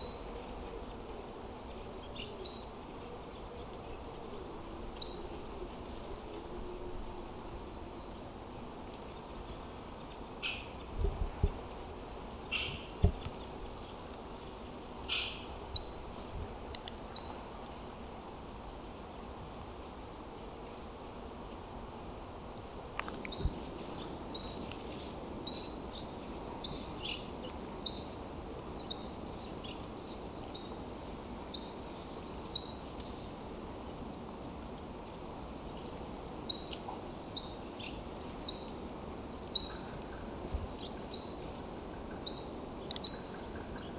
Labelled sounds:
Common Chiffchaff (Phylloscopus collybita)
- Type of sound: call